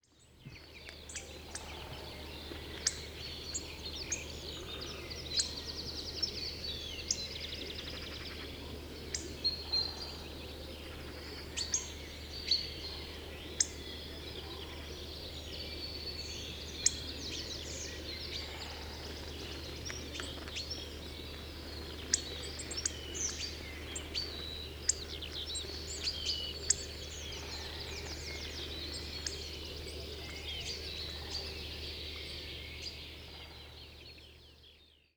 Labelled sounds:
Hawfinch (Coccothraustes coccothraustes)
- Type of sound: call, flight call
- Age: adult
- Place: Sandemar, Sweden
- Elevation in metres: 10
- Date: 2023-04-23 08:00